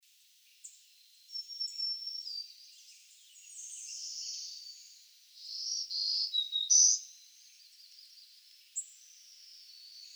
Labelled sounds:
Black-throated Green Warbler (Setophaga virens)
- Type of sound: song
- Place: Moberly Lake Provincial Park, near Chetwynd, British Columbia, Canada
- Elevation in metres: 700
- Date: 2014-06-20 07:29
- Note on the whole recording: Individual No 2 recorded here today; this individual looked reasonably pure; in known hybrid zone (Toews et al. J. Avian Bio 2011)